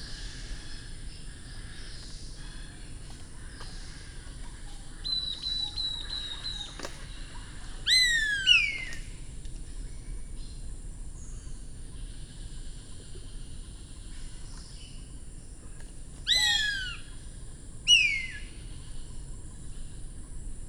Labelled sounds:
Crane Hawk (Geranospiza caerulescens)
- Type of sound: call